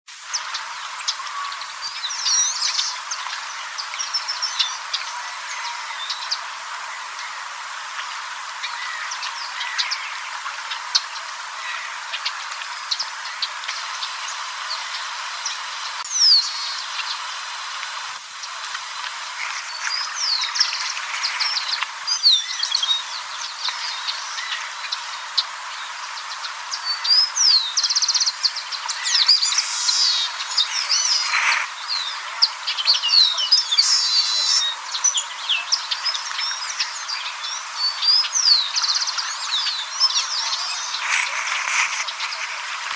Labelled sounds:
Yellow-winged Blackbird (Agelasticus thilius)
- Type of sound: song
- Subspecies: petersii
- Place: Reserva Ecológica Costanera Sur, Buenos Aires, Argentina
- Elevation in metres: 0
- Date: 2008-08-17